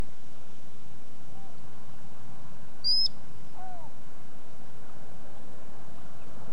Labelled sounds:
Common Sandpiper (Actitis hypoleucos)
- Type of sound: nocturnal flight call
- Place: Derrynafinnia, County Cork, Ireland
- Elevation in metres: 0
- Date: 2021-07-06 00:00